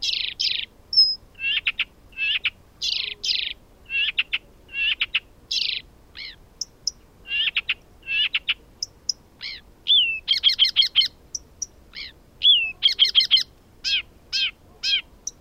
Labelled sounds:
Blyth's Reed Warbler (Acrocephalus dumetorum)
- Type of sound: song